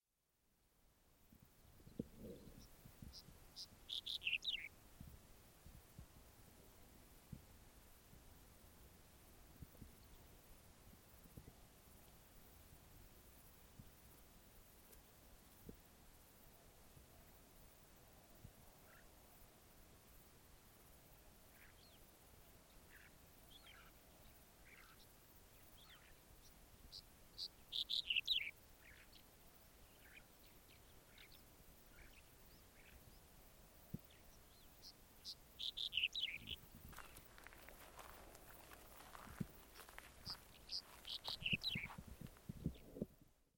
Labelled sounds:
Red-headed Bunting (Emberiza bruniceps)
- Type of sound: song
- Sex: male
- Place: Jambıl awdanı, Almatı oblısı, Kazakhstan
- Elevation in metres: 420
- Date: 2017-07-01 06:30
- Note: Male singing from bushes on low dunes on desert edge. Also Bimaculated Lark calling softly in background from 0:19